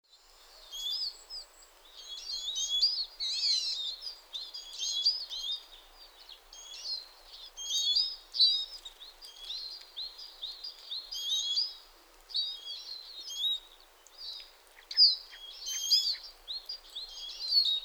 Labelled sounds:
Eurasian Siskin (Spinus spinus)
- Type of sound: call, song
- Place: Gmina Lipowiec Kościelny, mławski, mazowieckie, Poland
- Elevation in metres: 170
- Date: 2017-03-10 08:30